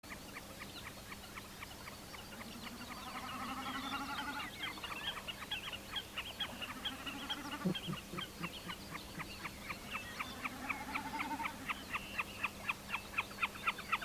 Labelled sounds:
Common Snipe (Gallinago gallinago)
- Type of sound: call, duet-call, song
- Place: Petropavlovo, Kilemarskiy Rayon, Respublika Mariy El, Russian Federation
- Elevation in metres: 90
- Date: 2019-05-05 06:30